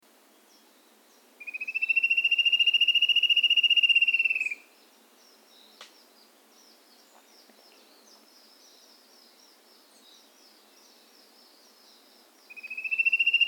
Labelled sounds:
Spot-backed Antshrike (Hypoedaleus guttatus)
- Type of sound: song
- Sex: male
- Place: Estação Ecológica de Santa Lúcia, Santa Teresa, Espírito Santo, Brazil
- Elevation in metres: 700
- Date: 2016-08-19 13:00